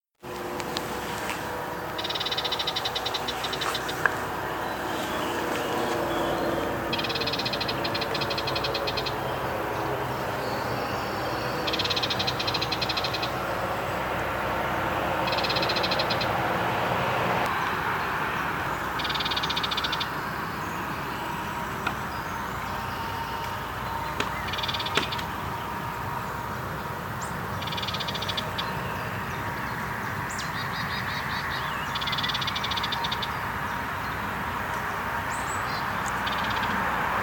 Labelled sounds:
Melodious Warbler (Hippolais polyglotta)
- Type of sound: call
- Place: Castricum, Castricum, Noord-Holland, Netherlands
- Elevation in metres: 10
- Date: 2017-06-14 08:00